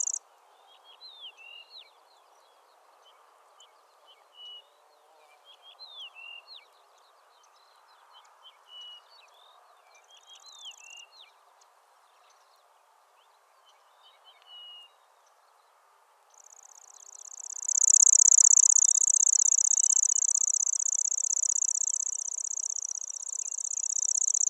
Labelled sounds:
Lanceolated Warbler (Locustella lanceolata)
- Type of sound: song